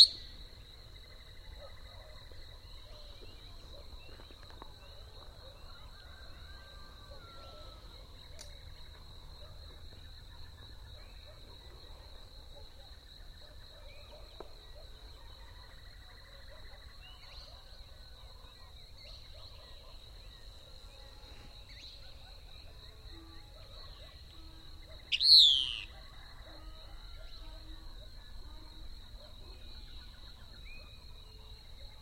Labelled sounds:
Thick-billed Kingbird (Tyrannus crassirostris)
- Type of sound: song